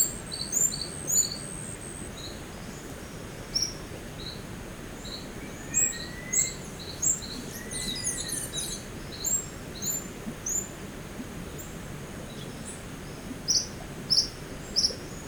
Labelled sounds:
Scaly-breasted Hummingbird (Phaeochroa cuvierii)
- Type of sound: song